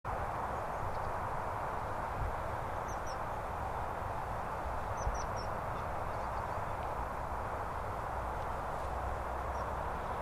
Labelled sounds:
Meadow Pipit (Anthus pratensis)
- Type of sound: call
- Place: universidad pablo olavide, sevilla, andalucía, Spain
- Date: 2015-02-16